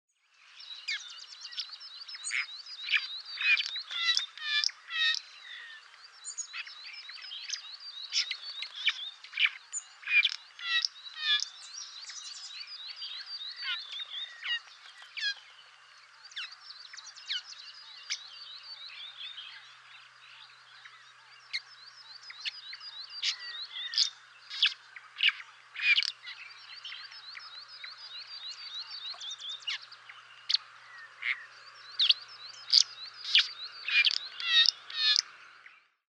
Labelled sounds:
Lesser Striped Swallow (Cecropis abyssinica)
- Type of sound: song
- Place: South of Yabello, Ethiopia
- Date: 2015-12-15 8:30